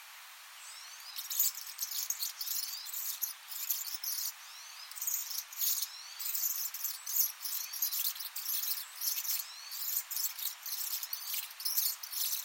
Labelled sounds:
Anna's Hummingbird (Calypte anna)
- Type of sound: song